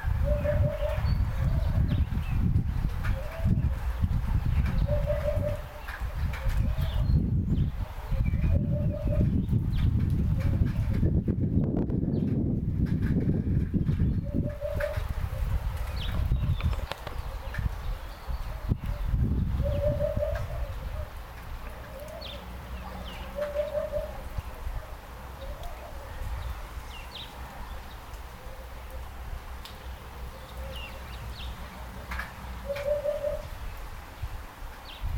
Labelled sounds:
African Hoopoe (Upupa africana)
- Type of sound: call